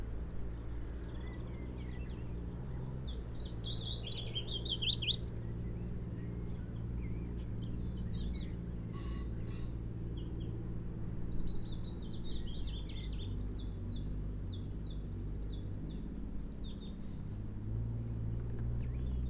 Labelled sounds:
Willow Warbler (Phylloscopus trochilus)
- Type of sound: song
- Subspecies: trochilus
- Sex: male
- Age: adult
- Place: Ryedale District (near West Lutton), North Yorkshire, England, United Kingdom
- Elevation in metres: 100
- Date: 2022-04-13 08:48